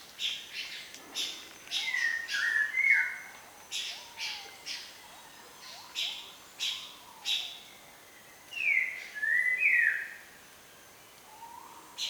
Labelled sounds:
Abbott's Babbler (Malacocincla abbotti)